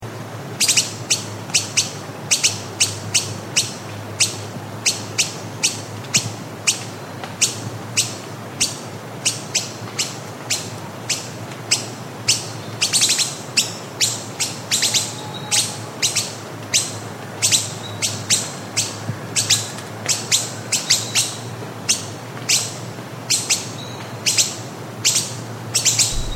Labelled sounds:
Southern Chestnut-tailed Antbird (Sciaphylax hemimelaena)
- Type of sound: call
- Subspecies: hemimelaena
- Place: Hotel El Puente, Villa Tunari, Cochabamba, Bolivia
- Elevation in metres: 350
- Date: 1998-05-27 8:03
- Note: After playback. LNS #101702